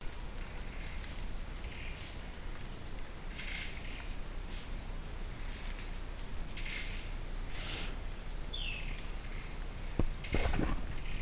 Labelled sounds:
Double-banded Pygmy Tyrant (Lophotriccus vitiosus)
- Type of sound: call
- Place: Yuyapichis, Provincia de Puerto Inca, Huánuco, Peru
- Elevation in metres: 240
- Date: 2017-05-02 10:30
- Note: Call is at the end of the recording Recorded in Terra firme